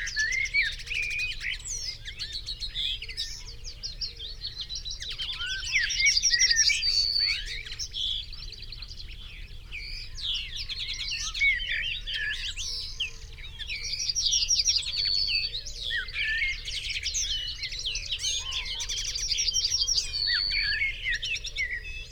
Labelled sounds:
Yellowhammer (Emberiza citrinella)
- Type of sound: song